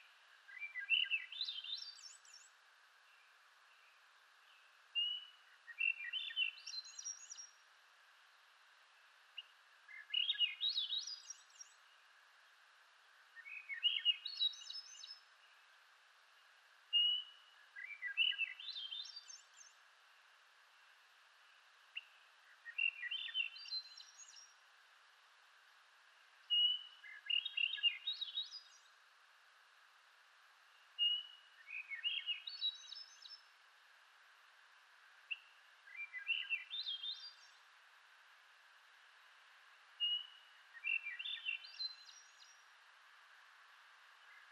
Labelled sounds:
Swainson's Thrush (Catharus ustulatus)